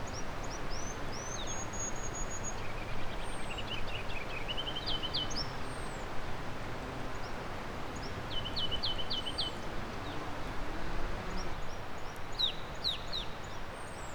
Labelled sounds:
Ruby-crowned Kinglet (Corthylio calendula)
- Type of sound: song
- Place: Missoula, Missoula County, Montana, United States
- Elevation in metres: 950
- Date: 2018-05-23 11:41